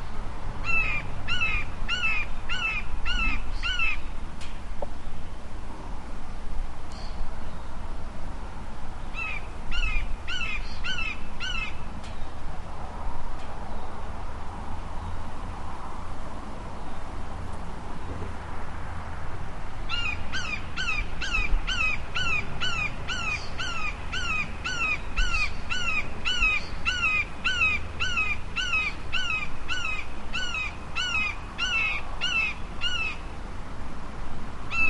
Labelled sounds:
Red-shouldered Hawk (Buteo lineatus)
- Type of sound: song